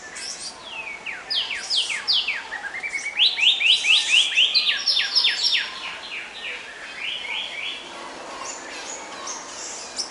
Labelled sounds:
Dohrn's Warbler (Sylvia dohrni)
- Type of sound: song
- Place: Santo António, Pagué, Príncipe, Sao Tome
- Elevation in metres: 170
- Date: 2016-07-01 09:00